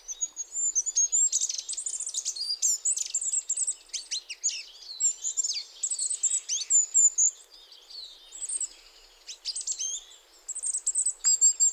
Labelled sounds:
Goldcrest (Regulus regulus)